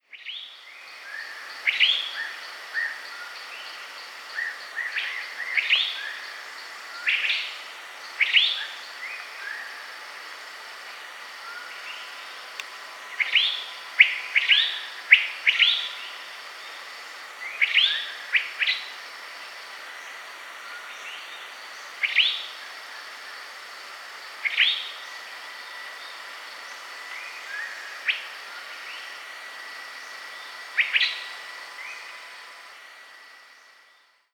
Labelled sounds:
Philippine Fairy-bluebird (Irena cyanogastra)
- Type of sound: imitation, song
- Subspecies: cyanogastra
- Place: Calanasan - Claveria Road, Claveria, Cagayan Valley, Philippines
- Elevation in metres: 500
- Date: 2024-03-25 10:28